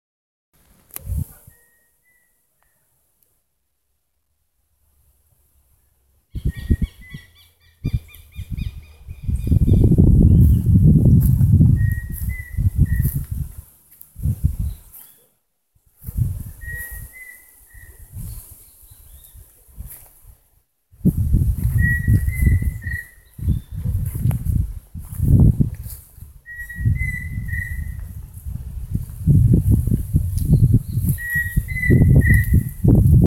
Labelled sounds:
Pheasant Cuckoo (Dromococcyx phasianellus)
- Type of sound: song
- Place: Laurentino, Santa Catarina, Brazil
- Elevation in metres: 574
- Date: 2018-09-16 17:50